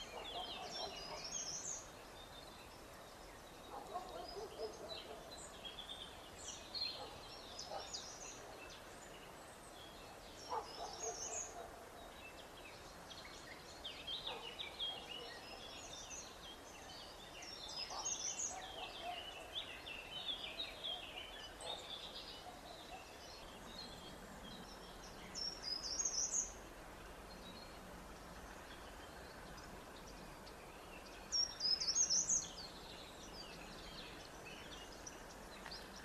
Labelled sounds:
Short-toed Treecreeper (Certhia brachydactyla)